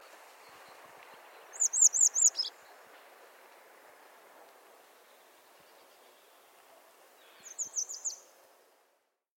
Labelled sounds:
Grey Wagtail (Motacilla cinerea)
- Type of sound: song
- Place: Radelfingen, Aarberg, Bern, Switzerland
- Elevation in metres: 460
- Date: 2018-03-16 16:30
- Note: songflight of same ind. as XC406310 after playback